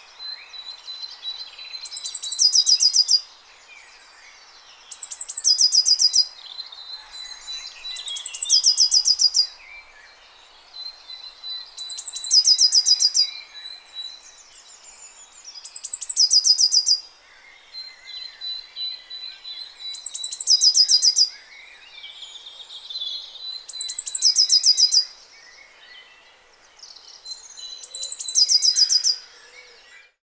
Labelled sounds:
Eurasian Blue Tit (Cyanistes caeruleus)
- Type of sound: song